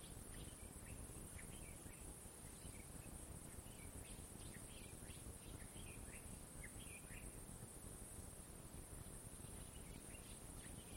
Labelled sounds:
White-browed Robin-Chat (Cossypha heuglini)
- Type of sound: song